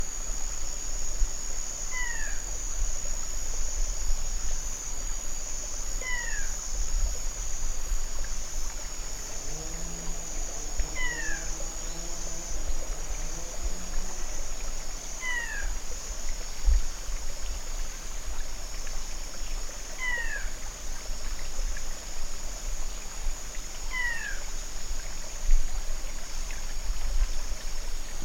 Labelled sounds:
Plain-winged Antshrike (Thamnophilus schistaceus)
- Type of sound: song
- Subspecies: schistaceus
- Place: Reserva Maycu, Nangaritza, Provincia de Zamora Chinchipe, Ecuador
- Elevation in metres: 1000
- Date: 2014-02-05 08:00